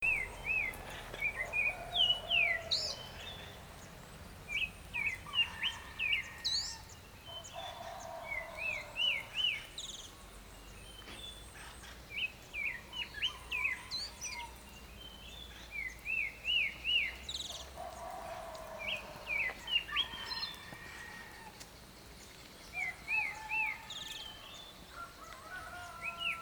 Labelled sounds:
Great Thrush (Turdus fuscater)
- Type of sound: song
- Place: Mirador Cerro Verde, Santa Elena, Colombia
- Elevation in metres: 2700
- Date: 2017-10-31 06:00